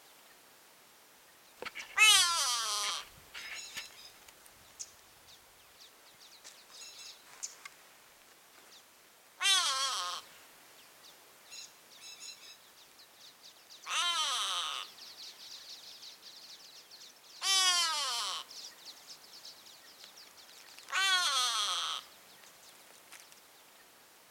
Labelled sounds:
Grey Go-away-bird (Crinifer concolor)
- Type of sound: call
- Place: Kruger Park (near Sabie Park), Ehlanzeni, Mpumalanga, South Africa
- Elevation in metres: 300
- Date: 2018-07-26 10:17
- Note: A Grey Go-away-bird goes off on a warm morning at Sabi Sabi